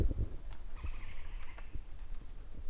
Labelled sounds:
Golden-headed Quetzal (Pharomachrus auriceps)
- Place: Cali, Valle del Cauca, Colombia
- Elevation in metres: 2000
- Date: 2022-12-31 06:30